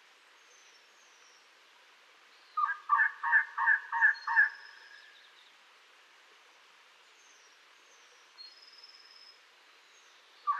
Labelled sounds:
Elegant Trogon (Trogon elegans)